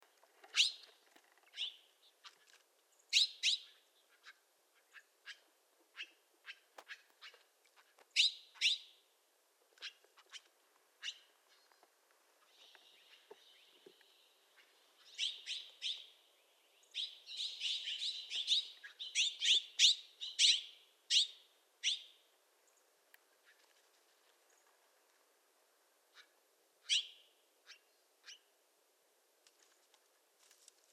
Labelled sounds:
Mexican Jay (Aphelocoma wollweberi)
- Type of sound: call
- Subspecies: arizonae
- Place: Clanton Draw, Geronimo Trail, Hidalgo County, New Mexico, United States
- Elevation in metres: 1700
- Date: 2020-10-22 08:21
- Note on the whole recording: flock of about 10, perched and moving by in flight; foraging in Chihuahua Pines; interval shortened at 1:23, after which some very quiet calls of birds foraging in oaks; interval shortened at 2:20; interval shortened at 2:35, with the final big outburst after 4:20 when a Cooper's Hawk flew in